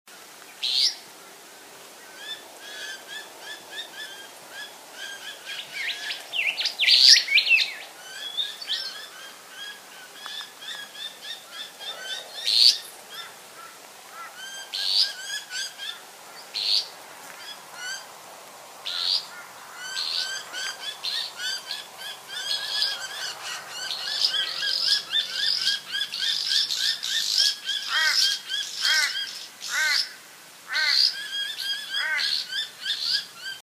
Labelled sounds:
Paperbark Flycatcher (Myiagra nana)
- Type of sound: alarm call, call
- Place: Broome Bird Observatory, Western Australia, Australia
- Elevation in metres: 20
- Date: 2015-04-28 16:00
- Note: Calling regularly before flying in to mob roosting Barking Owl (where other birds were already mobbing the owl)